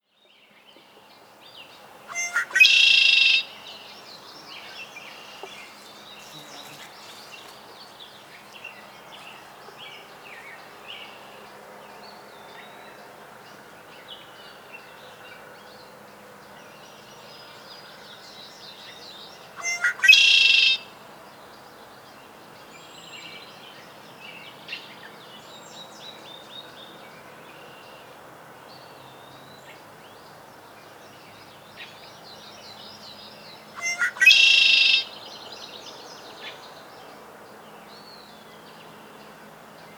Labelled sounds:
Red-winged Blackbird (Agelaius phoeniceus)
- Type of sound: call, song
- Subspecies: phoeniceus
- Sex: male
- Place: Nelson Lake Marsh Reserve, Kane County, Illinois, United States
- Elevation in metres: 220
- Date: 2017-06-13 13:50